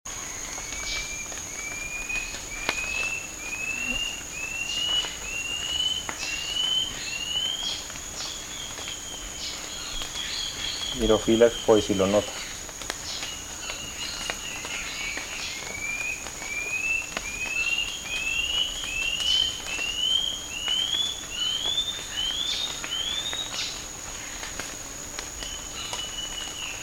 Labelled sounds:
Common Scale-backed Antbird (Willisornis poecilinotus)
- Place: PNN Chiribiquete, cunaré- Amú, Colombia
- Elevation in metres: 350
- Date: 2001-01-02